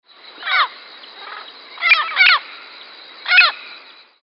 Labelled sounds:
Turquoise-fronted Amazon (Amazona aestiva)
- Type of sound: call
- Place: Argentina PN Chaco, Chaco, Argentina